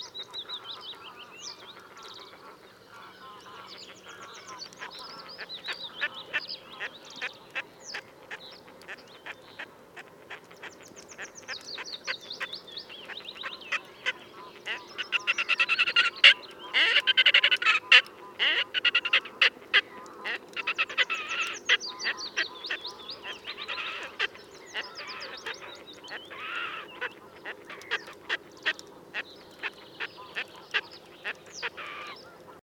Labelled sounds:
Red-necked Grebe (Podiceps grisegena)
- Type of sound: song